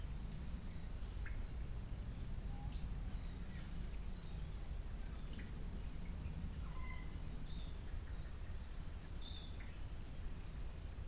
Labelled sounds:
Stitchbird (Notiomystis cincta)
- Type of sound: call
- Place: Rotokare Scenic Reserve (near Rawhitiroa), South Taranaki District, Taranaki, New Zealand
- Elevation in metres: 190
- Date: 2017-05-02 16:30